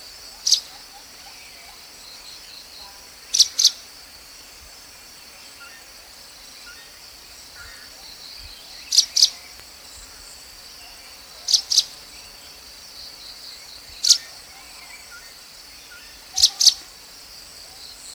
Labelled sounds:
Plain-backed Sparrow (Passer flaveolus)